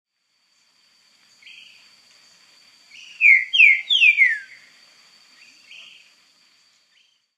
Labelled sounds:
Green-winged Saltator (Saltator similis)
- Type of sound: song
- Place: Gameleira de Goiás, Goiás, Brazil
- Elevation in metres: 1100
- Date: 2017-12-28 07:30
- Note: In "Cerradão" transition with humid forest edge. With André de Luca, Thiago Laranjeiras, Igor Oliveira, Kennedy Borges, Tulio Dornas and Eduardo L. Cabral